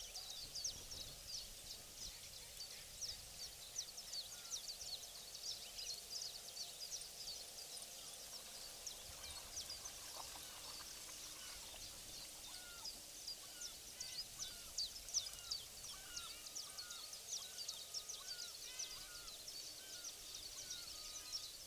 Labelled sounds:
Common Chiffchaff (Phylloscopus collybita)